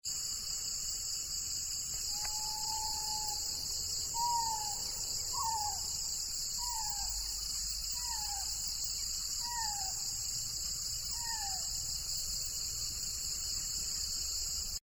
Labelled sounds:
Banggai Scops Owl (Otus mendeni)
- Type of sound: song
- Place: north-east of Kawalu, Peleng (site 2), Indonesia
- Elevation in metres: 50
- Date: 2011-06-25 19:10
- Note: One of a pair in roadside scrub with some taller trees. These calls probably constitute the song - made from a perched position. Very like or the same as the vocalisations heard in flight